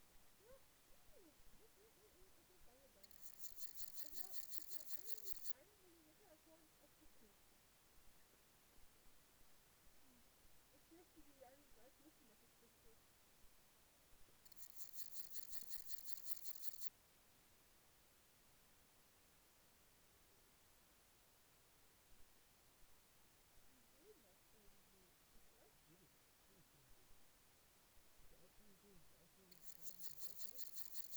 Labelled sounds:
Panaitoliko Greek Bush-cricket (Parnassiana panaetolikon)
- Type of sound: calling song